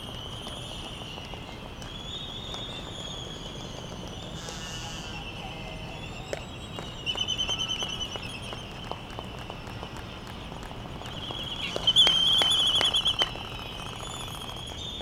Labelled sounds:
Laysan Albatross (Phoebastria immutabilis)